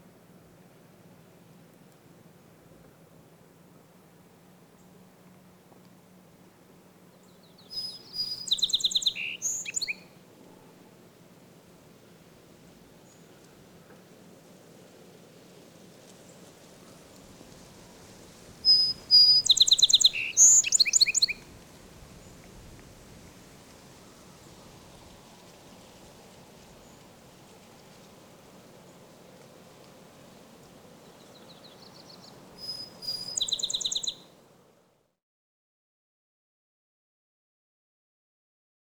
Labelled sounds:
Song Sparrow (Melospiza melodia)
- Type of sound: song